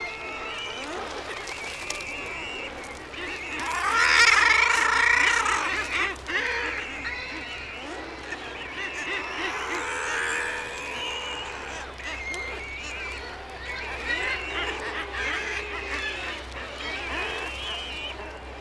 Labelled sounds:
Common Murre (Uria aalge)
- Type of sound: call, hatchling or nestling
- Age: adult, nestling
- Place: Inner Farne, Northumberland, England, United Kingdom
- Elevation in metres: 10
- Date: 1997-06-13 13:00
- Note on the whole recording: colony with nestlings